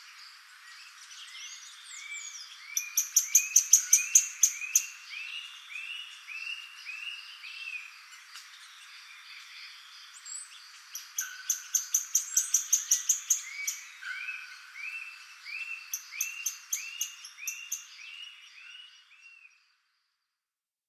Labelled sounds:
Ochre-breasted Foliage-gleaner (Anabacerthia lichtensteini)
- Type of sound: song